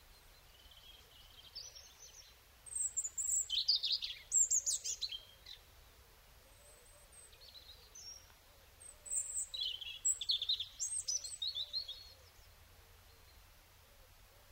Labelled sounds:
European Robin (Erithacus rubecula)
- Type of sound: song